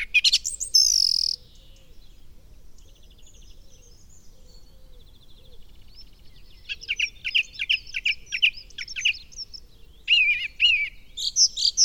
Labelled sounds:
Song Thrush (Turdus philomelos)
- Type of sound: song